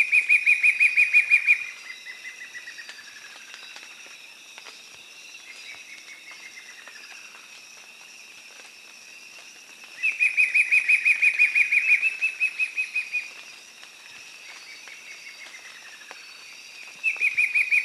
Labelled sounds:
East Amazonian Fire-eye (Pyriglena leuconota)